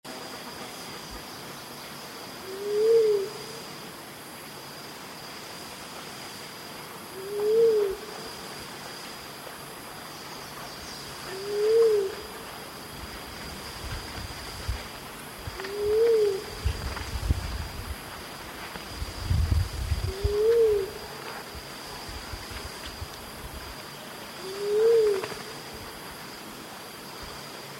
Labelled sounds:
Lined Quail-Dove (Zentrygon linearis)
- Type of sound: song
- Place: RNA Reinita Cielo Azul, San Vicente de Chucuri, Santander, Colombia
- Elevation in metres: 1650
- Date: 2007-04-29